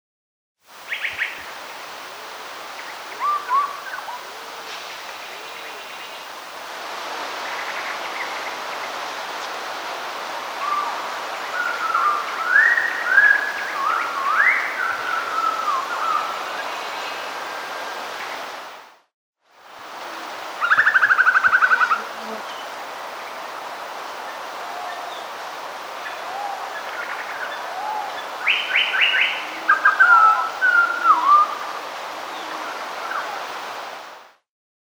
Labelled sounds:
Hooded Pitohui (Pitohui dichrous)
- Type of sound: call, song
- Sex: female, male
- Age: adult
- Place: Varirata NP picnic site, Kairuku-Hiri, Central Province, Papua New Guinea
- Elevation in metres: 750
- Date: 1993-09-27 12:30
- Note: Three calls and song represented here. Staccato call 1 is at 1 sec. and 28.5 secs., contact call at 3 secs. and the bubbling call at 20.5 secs with song heard at 10.5 secs. and 29.5 secs